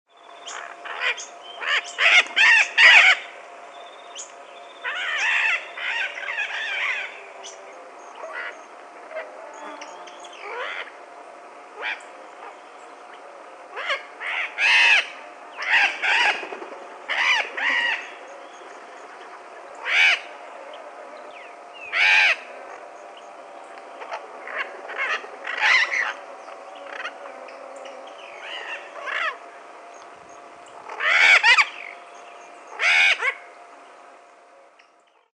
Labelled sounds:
Golden-collared Macaw (Primolius auricollis)
- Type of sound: song
- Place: Punto Alto, Alto Paraguay, Paraguay
- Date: 2003-01-13